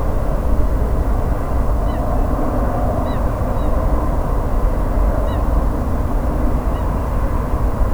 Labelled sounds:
Eurasian Coot (Fulica atra)
- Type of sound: call, flight call, nocturnal flight call
- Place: Dziki Park Angielski na Gocławiu (near Warszawa), Warszawa, Mazowieckie, Poland
- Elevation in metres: 80
- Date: 2024-03-26 00:00
- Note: town park, night recording